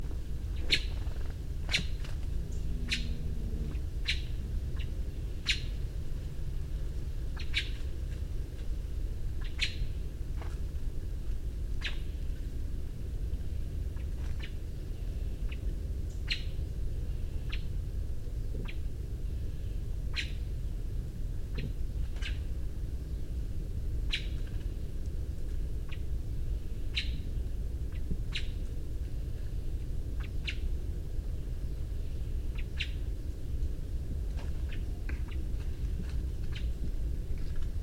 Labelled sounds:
Hepatic Tanager (Piranga hepatica)
- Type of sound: call
- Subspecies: hepatica
- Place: Cerro Viejo San Augustin Cuyutlan, Jalisco, Mexico
- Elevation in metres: 1800
- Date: 2017-01-09 18:30
- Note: wildtronics mono amplified dr05 pine oak